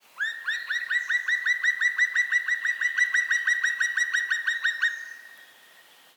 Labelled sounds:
Black Woodpecker (Dryocopus martius)
- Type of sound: song
- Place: Gießen (near Hungen), Gießen, Hessen, Germany
- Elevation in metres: 240
- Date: 2021-03-25 15:00